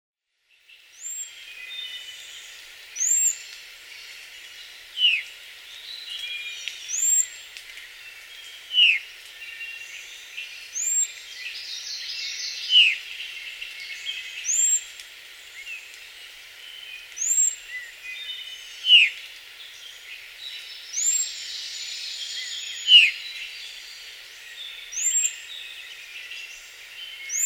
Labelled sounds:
Veery (Catharus fuscescens)
- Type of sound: alarm call
- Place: Huntingdon Valley, PA, United States
- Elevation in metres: 50
- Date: 2013-05-11 09:00